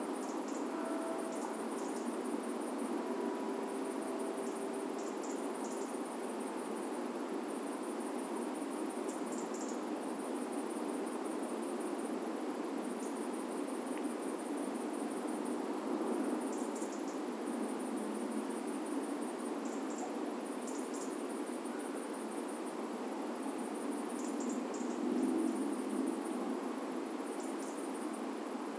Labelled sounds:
European Robin (Erithacus rubecula)
- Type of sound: call